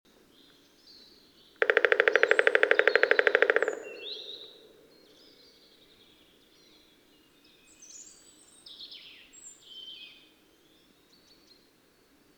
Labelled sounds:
Eurasian Three-toed Woodpecker (Picoides tridactylus)
- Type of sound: drumming
- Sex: male
- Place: Tivedens National Park, Västergötland, Sweden
- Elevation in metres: 170
- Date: 2014-04-19 09:45